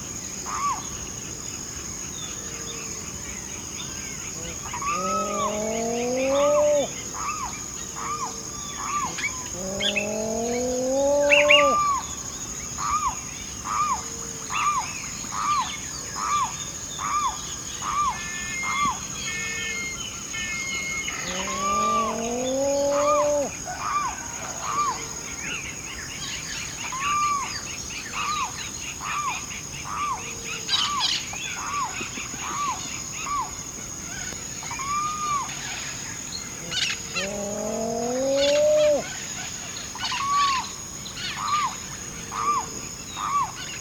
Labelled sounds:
Rufescent Tiger Heron (Tigrisoma lineatum)
- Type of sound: song